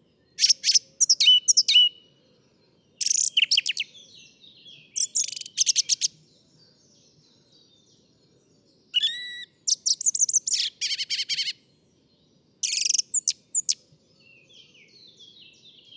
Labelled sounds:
Song Thrush (Turdus philomelos)
- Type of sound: song